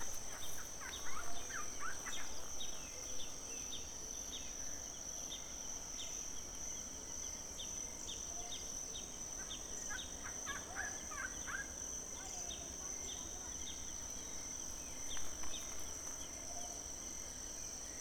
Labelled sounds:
Falkenstein's Greenbul (Chlorocichla falkensteini)
- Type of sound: song
- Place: Yaoundé, valley between Emama and Febe village, Cameroon
- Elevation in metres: 800
- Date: 2023-09-09 18:30
- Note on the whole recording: No modification, only volume increase. Bird is sitting in tree at 5 meters, cleaning itself. Calm late afternoon, close to the village in degraded forest